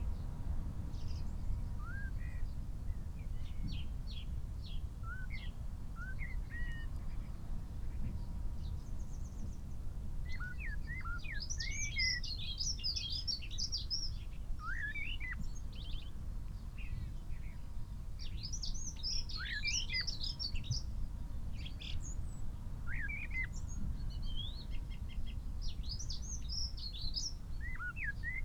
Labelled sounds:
Common Blackbird (Turdus merula)
- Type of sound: song
- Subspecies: merula
- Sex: male
- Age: adult
- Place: Ryedale District (near West Lutton), North Yorkshire, Englan, United Kingdom
- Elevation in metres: 90
- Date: 2023-04-01 08:00
- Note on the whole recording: Blackbird song ... unattended time edited extended recording ... background noise